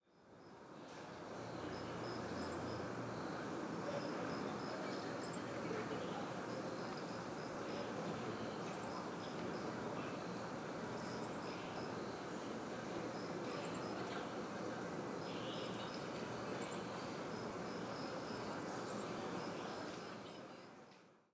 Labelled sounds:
Yellow-bellied Tit (Pardaliparus venustulus)
- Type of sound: call, flight call
- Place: Tianlin Community, Shanghai, China
- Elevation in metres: 10
- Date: 2022-10-24 09:50